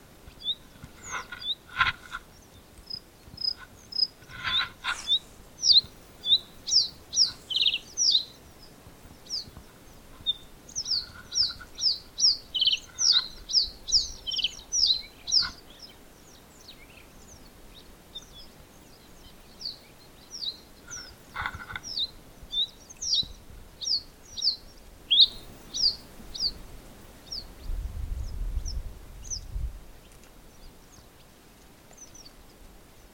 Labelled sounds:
Bluethroat (Luscinia svecica)
- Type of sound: song
- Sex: male
- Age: adult
- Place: Waniewo, Narew National Park, Podlaskie Voivodeship, Poland
- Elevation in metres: 110
- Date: 2021-04-13 10:00